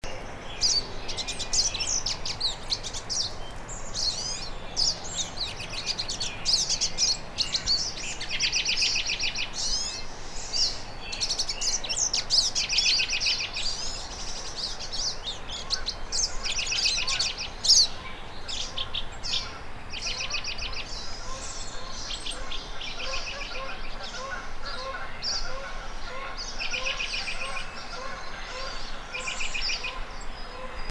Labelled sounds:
Pine Siskin (Spinus pinus)
- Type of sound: song
- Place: Swan Lake, Victoria, Vancouver Island, BC, Canada
- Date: 2013-03-31 08:13
- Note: flight displays Recorded on a Marantz PMD661 recorder using a Sennheiser ME66 microphone